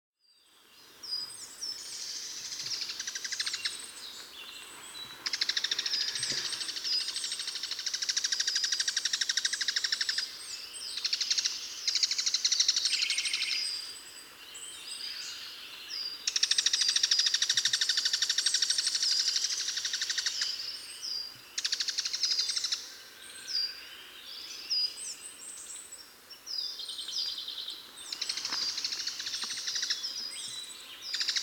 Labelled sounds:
Bull-headed Shrike (Lanius bucephalus)
- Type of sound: call
- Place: Naganohara-machi, Gunma-ken, Japan
- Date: 2015-05-18 07:00
- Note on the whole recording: Heard from an open space inside the forest. Identified by Desmond Allen